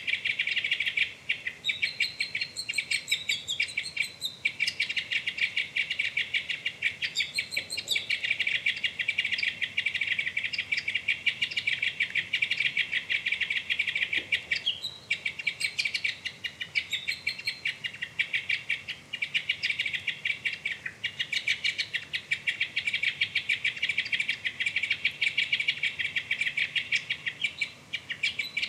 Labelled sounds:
Parrot Crossbill (Loxia pytyopsittacus)
- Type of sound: excitement call